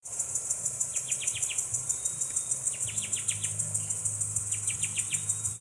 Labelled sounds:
Rufous-margined Antwren (Herpsilochmus rufimarginatus)
- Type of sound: call
- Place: Selva Iriapu, Puerto Iguazu, Misiones, Argentina
- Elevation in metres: 220
- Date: 2019-02-13 13:14
- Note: Selva misionera. Escuchada tres días seguidos tanto en Selva Iriapú como en el Parque Nacional Iguazú con el mismo canto (llamado)